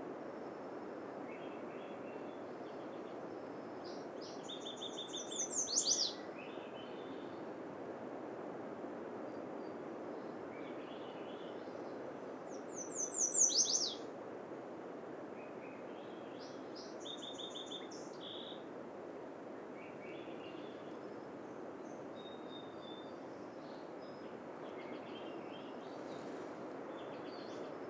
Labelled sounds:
American Redstart (Setophaga ruticilla)
- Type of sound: song